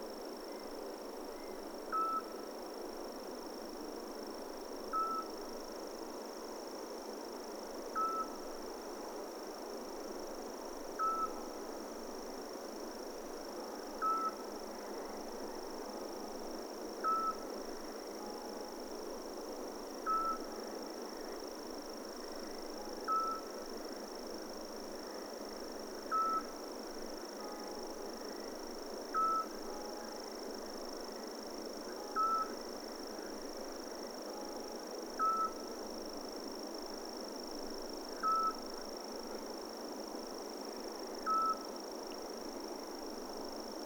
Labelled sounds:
Eurasian Scops Owl (Otus scops)
- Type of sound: song